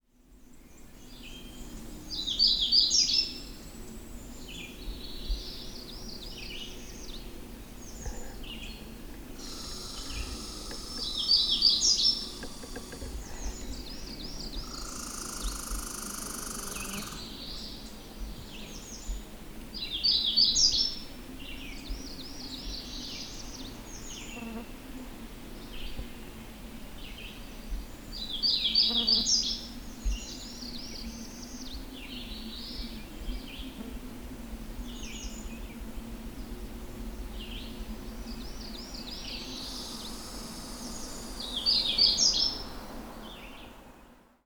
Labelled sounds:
Magnolia Warbler (Setophaga magnolia)
- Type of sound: song
- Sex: male
- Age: adult
- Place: Rangeley Lake SP, Franklin Cty, Maine, United States
- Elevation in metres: 550
- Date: 2017-06-09 20:24